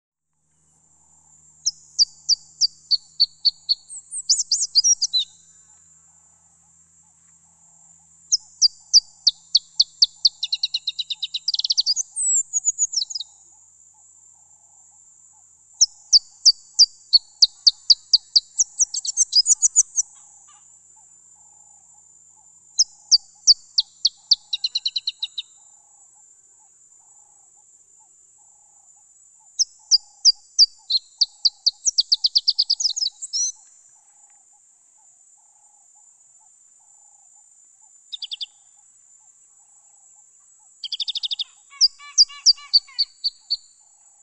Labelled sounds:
Marico Sunbird (Cinnyris mariquensis)